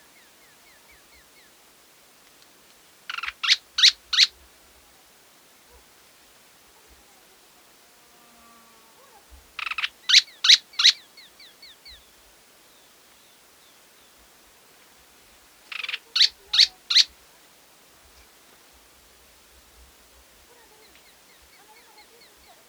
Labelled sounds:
Russet-bellied Spinetail (Synallaxis zimmeri)
- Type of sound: song